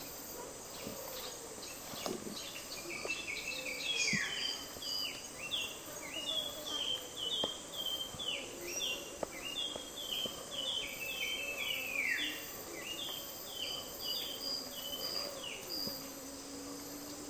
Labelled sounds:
Large-billed Gerygone (Gerygone magnirostris)
- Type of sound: call
- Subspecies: affinis
- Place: Karawari Lodge, East Sepik Province, Papua New Guinea
- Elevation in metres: 50
- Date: 2017-09-29 09:30